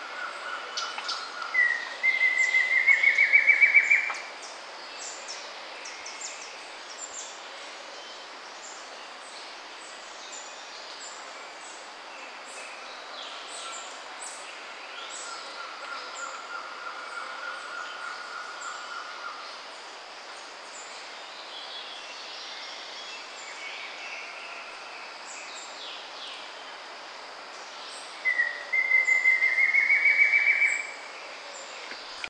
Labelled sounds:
Mayan Antthrush (Formicarius moniliger)
- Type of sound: song